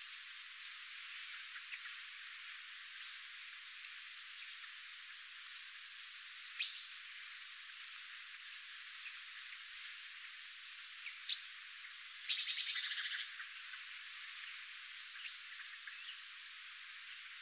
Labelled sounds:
Common Chaffinch (Fringilla coelebs)